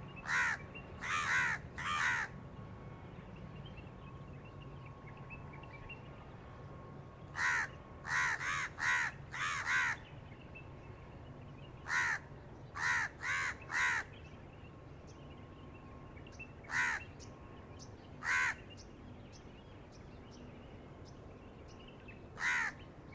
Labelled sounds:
House Crow (Corvus splendens)